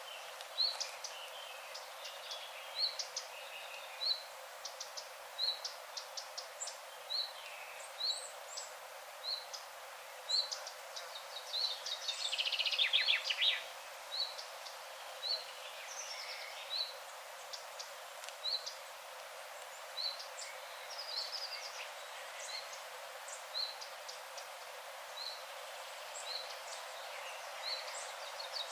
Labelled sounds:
Common Redstart (Phoenicurus phoenicurus)
- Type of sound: call